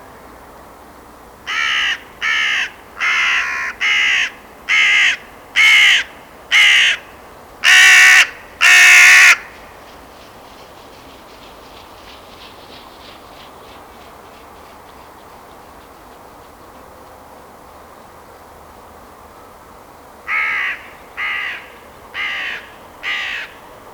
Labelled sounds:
Carrion Crow (Corvus corone)
- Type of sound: call